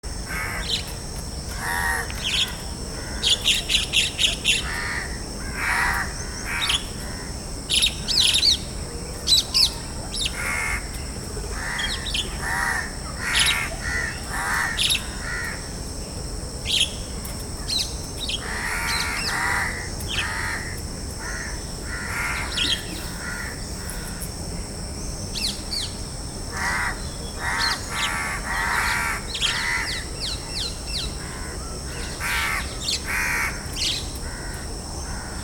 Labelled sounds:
Jungle Myna (Acridotheres fuscus)
- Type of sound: call
- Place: Bardez (near Calangute), North Goa, Goa, India
- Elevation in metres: 10
- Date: 2014-11-16 08:00